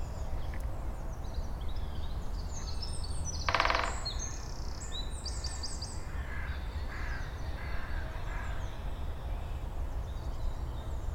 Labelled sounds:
Great Spotted Woodpecker (Dendrocopos major)
- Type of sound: drumming